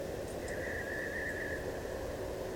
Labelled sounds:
Western Barn Owl (Tyto alba)
- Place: Ussac, Corrèze, Nouvelle-Aquitaine, France
- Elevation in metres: 170
- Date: 2020-11-29 22:30
- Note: Do you agree with Tyto alba?